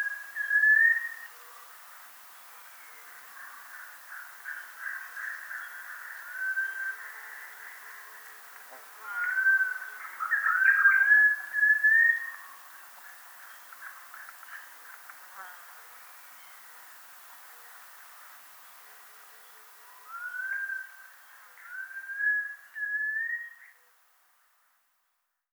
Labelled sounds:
Finsch's Rufous Thrush (Stizorhina finschi)
- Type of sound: song
- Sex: male
- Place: Gola Rainforest NP, Sierra Leone
- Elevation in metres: 280
- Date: 2023-02-03 17:44